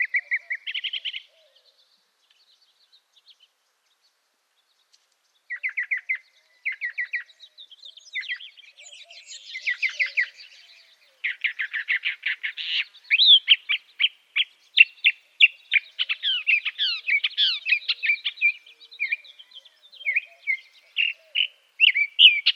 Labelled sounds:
Northern Mockingbird (Mimus polyglottos)
- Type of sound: song